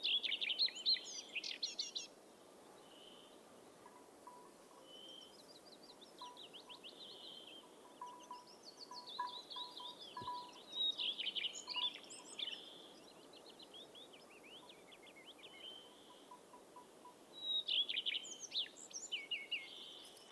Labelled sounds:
Common Redstart (Phoenicurus phoenicurus)
- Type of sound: song